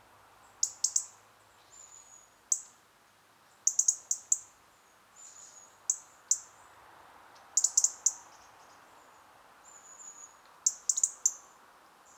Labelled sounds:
European Robin (Erithacus rubecula)
- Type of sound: call